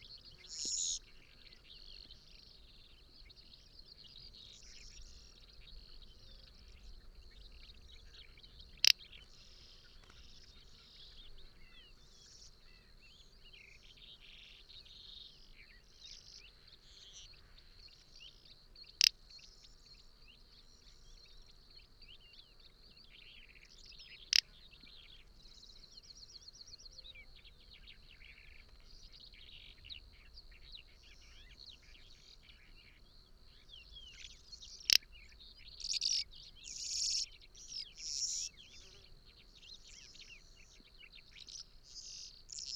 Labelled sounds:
Little Bustard (Tetrax tetrax)
- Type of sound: call